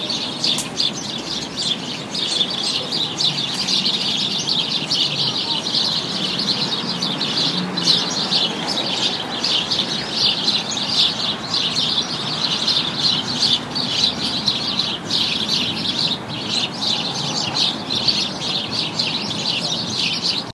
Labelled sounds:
House Sparrow (Passer domesticus)